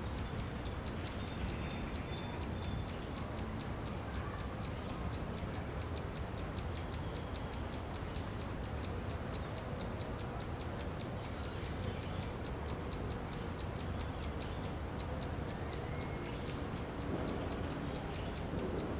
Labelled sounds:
Cinnamon Hummingbird (Amazilia rutila)
- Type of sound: call